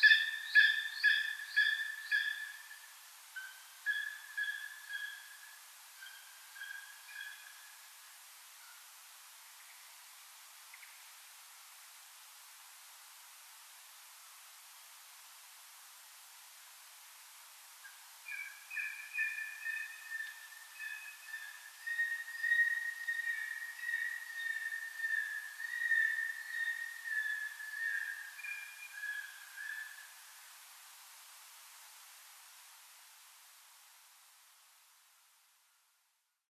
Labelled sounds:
Lesser Spotted Eagle (Clanga pomarina)
- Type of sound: call